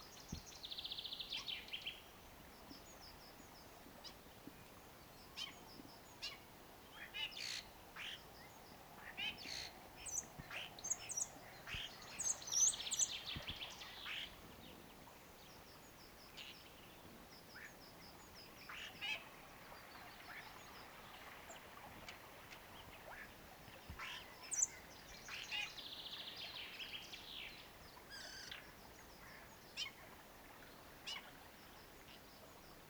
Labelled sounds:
Common Starling (Sturnus vulgaris)